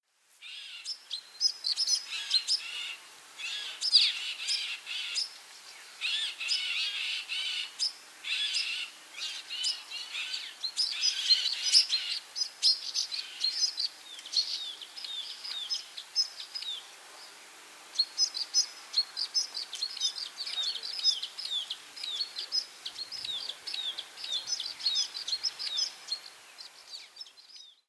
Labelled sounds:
White-winged Snowfinch (Montifringilla nivalis)
- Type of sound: call
- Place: Campo Imperatore, AQ, Italy
- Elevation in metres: 2100
- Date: 2017-06-14 12:00
- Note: Two pairs vocalizing around their nests